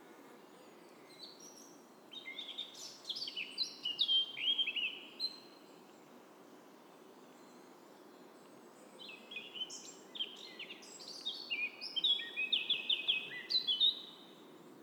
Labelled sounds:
Eurasian Blackcap (Sylvia atricapilla)